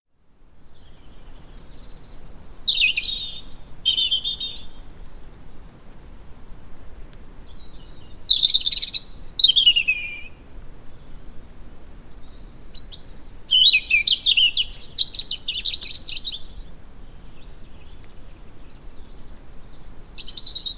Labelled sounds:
European Robin (Erithacus rubecula)
- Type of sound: song
- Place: Ireland (near Bangor), Ards and North Down, Northern Ireland, United Kingdom
- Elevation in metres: 60
- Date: 2021-01-24 07:00
- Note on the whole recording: This recording was made in an area of well-wooded suburban gardens in a network of quiet streets with lamp-posts. Robins were singing in many areas - usually close to a light near the top of a tall tree or bush. Unlit areas nearby (such as woodland) had no singers in darkness. Most if not all of 20 or more singers were aware of, and singing in response to, a neighbour. Hence, you can hear this bird's rival singer. The birds are cognizant of each other, indicated by taking it in turn to sing. Although the tempo seems 'polite' if not sedate, the song rate is probably as intense as Robins can sing in a song joust. Each is giving its best effort in the name of sitting its ground in its own winter territory - but singing at its finest as January is courtship month and females will be listening